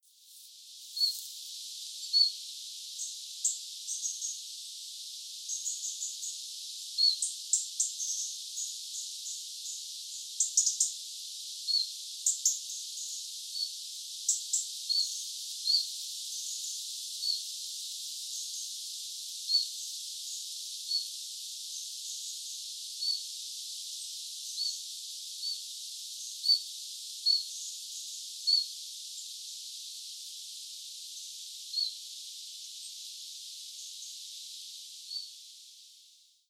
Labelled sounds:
Common Chiffchaff (Phylloscopus collybita)
- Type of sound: call
- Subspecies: tristis
- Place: Dorpzicht, De Cocksdorp, Texel, Noord-Holland, Netherlands
- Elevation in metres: 0
- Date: 2016-10-19 16:00
- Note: Ruis door wind